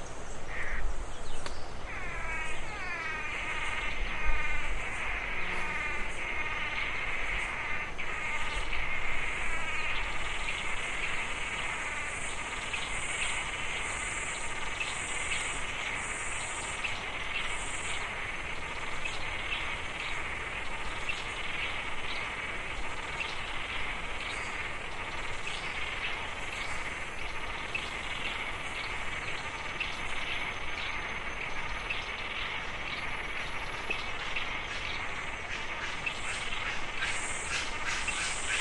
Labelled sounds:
Blue Manakin (Chiroxiphia caudata)
- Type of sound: song